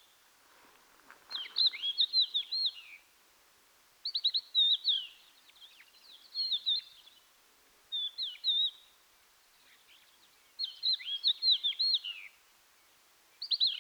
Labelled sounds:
Crested Lark (Galerida cristata)
- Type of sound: song